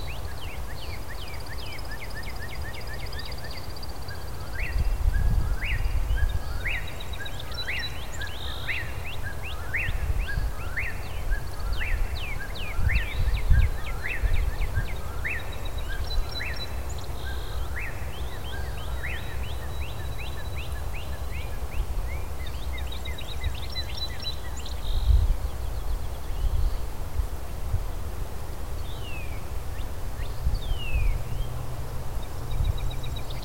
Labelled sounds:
Eastern Whip-poor-will (Antrostomus vociferus)
- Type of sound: song